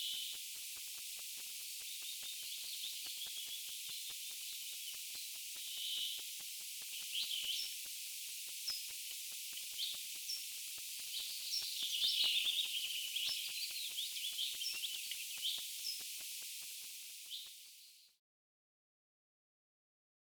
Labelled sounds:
Brambling (Fringilla montifringilla)
- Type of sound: song